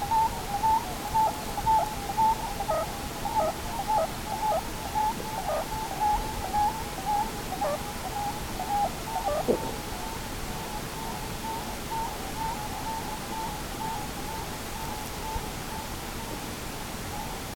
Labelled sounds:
Grey-breasted Seedsnipe (Thinocorus orbignyianus)
- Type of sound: song